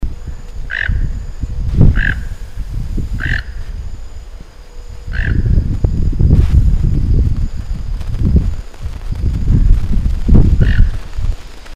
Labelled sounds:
Toco Toucan (Ramphastos toco)
- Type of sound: song
- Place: Piracicaba, São Paulo, Brazil
- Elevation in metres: 460
- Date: 2013-02-25 08:30